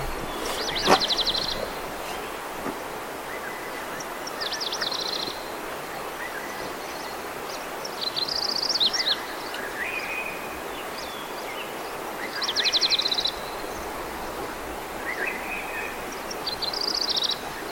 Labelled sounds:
Yellow-streaked Warbler (Phylloscopus armandii)
- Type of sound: song
- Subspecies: perplexus
- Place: Bei Zha Forest Reserve, Qinghai, China
- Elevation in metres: 4000
- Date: 2014-07-08 12:30